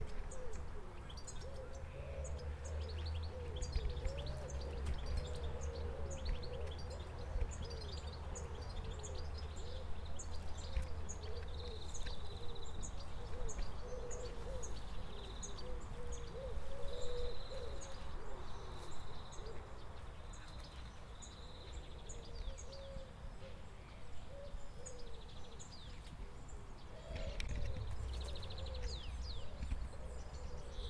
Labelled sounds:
European Greenfinch (Chloris chloris)
- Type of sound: song
- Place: Tarragonès (near Cambrils), Tarragona, Catalunya, Spain
- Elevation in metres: 30
- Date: 2020-05-12 09:30